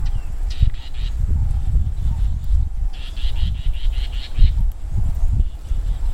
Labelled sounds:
Rufous-bellied Tit (Melaniparus rufiventris)
- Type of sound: call
- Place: Manyoni, Singida, Tanzania
- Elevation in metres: 1400
- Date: 2014-07-27 17:15
- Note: 2 birds calling. Presumed pair. In miombo Woodland